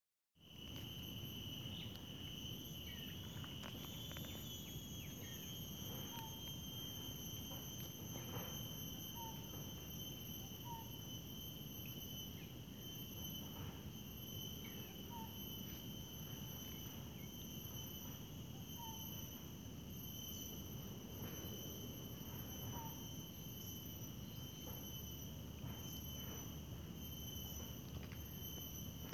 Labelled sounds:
Lineated Barbet (Psilopogon lineatus)
- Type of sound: song
- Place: Sungei Buloh Wetland Reserve (near Singapore), Singapore
- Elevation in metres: 10
- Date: 2018-10-19 10:00
- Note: I need help to identify these voices